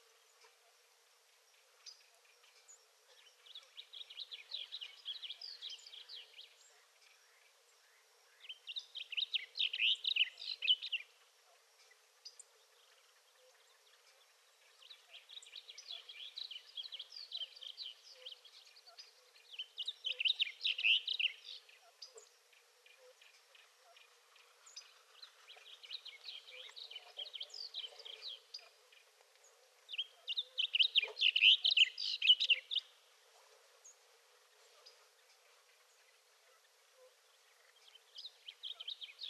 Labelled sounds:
Blue Grosbeak (Passerina caerulea)
- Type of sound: song